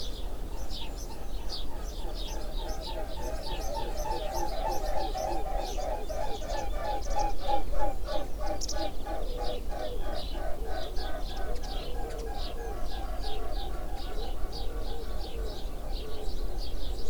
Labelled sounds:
Mute Swan (Cygnus olor)
- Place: Kristinelund, Mörbylånga Municipality, Kalmar län, Sweden
- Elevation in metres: 20
- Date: 2022-05-15 04:56
- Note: Wingbeats